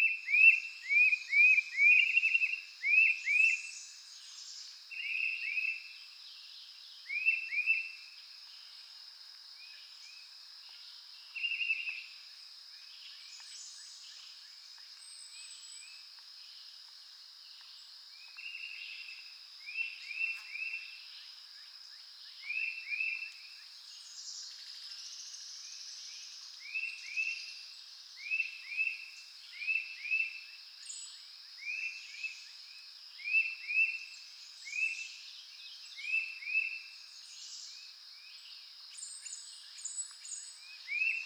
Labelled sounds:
Tufted Titmouse (Baeolophus bicolor)